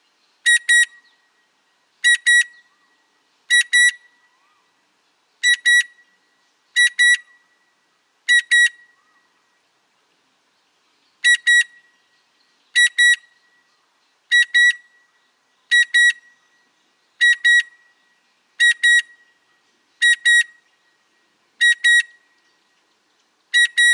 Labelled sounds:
Chestnut-winged Cuckoo (Clamator coromandus)